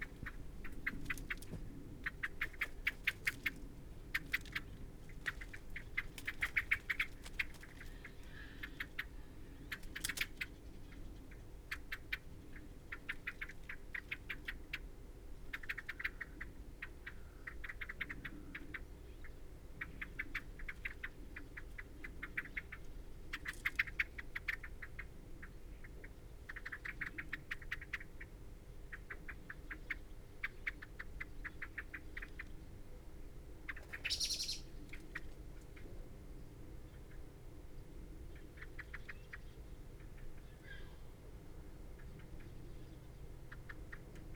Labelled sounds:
Common Blackbird (Turdus merula)
- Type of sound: alarm call, call
- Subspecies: merula
- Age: adult
- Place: Ryedale District (near Helperthorpe), North Yorkshire, England, United Kingdom
- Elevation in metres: 90
- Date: 2021-11-23 06:37